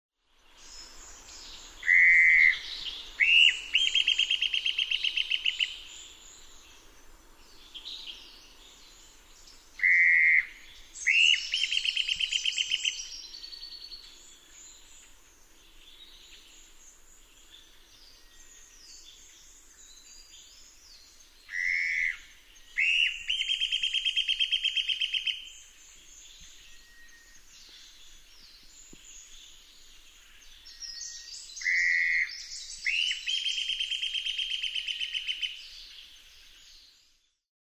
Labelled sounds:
White-breasted Mesite (Mesitornis variegatus)
- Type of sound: song
- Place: Ankarafantsika NP, Mahajanga, Madagascar
- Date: 2012-10-11 07:00